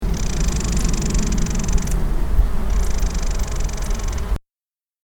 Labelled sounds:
Spectacled Warbler (Curruca conspicillata)
- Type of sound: alarm call
- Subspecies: conspicillata
- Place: Mas de Melons, Castelldans, Spain
- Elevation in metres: 400
- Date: 2010-06-08
- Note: lot of bugs sounds